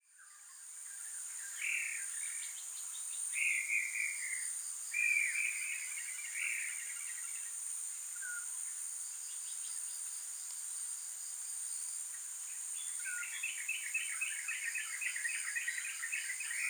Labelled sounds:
Banded Bay Cuckoo (Cacomantis sonneratii)
- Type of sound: call, subsong
- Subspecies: musicus
- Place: Singapore Kranji Marshes, Singapore
- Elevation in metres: 0
- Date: 2022-02-27 08:00